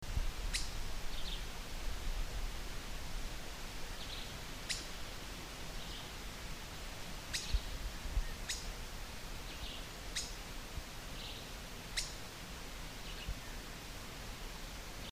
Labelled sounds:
Streaked Flycatcher (Myiodynastes maculatus)
- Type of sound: call
- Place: Espraiado, Canelinha, Santa Catarina, Brazil
- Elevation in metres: 210
- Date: 2009-12-09 14:10